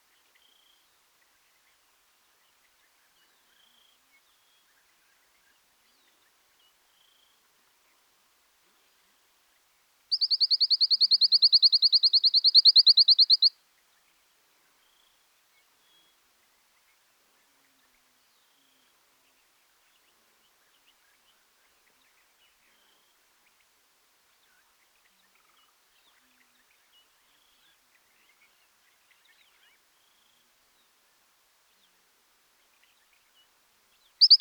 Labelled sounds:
Pleske's Ground Jay (Podoces pleskei)
- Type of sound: song